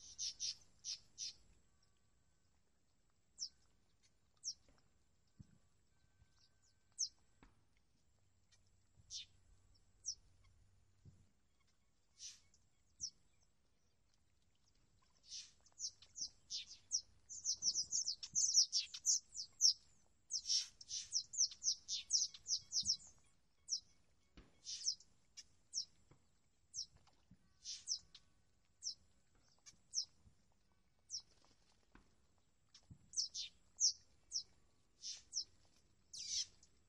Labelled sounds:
Black-headed Weaver (Ploceus melanocephalus)